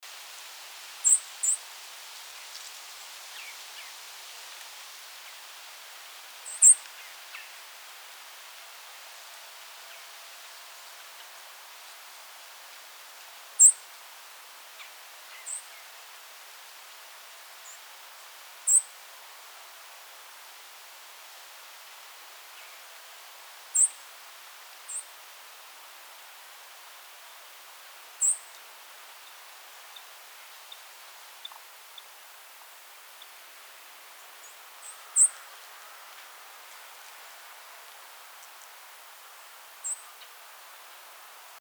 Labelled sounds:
Red Fox Sparrow (Passerella iliaca)
- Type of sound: flight call
- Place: Elsen's Hill, DuPage County, Illinois, United States
- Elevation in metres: 240
- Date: 2016-10-21 08:55